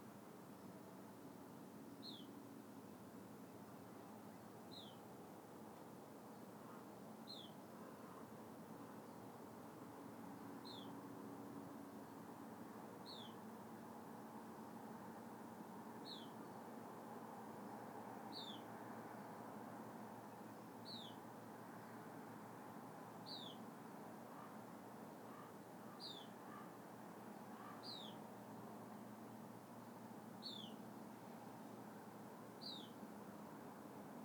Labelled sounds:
Black Phoebe (Sayornis nigricans)
- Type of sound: call
- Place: Arcata, Humboldt County, California, United States
- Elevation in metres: 0
- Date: 2015-09-05 06:28